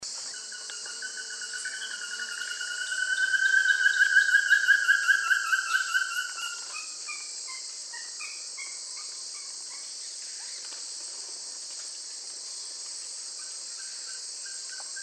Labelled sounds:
Buff-throated Woodcreeper (Xiphorhynchus guttatus)
- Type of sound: song
- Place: 10km southeast of Borba, AM, Brazil
- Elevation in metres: 40
- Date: 2004-08-11 16:25
- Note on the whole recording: terra firme forest - after playback of XC269051 - same bird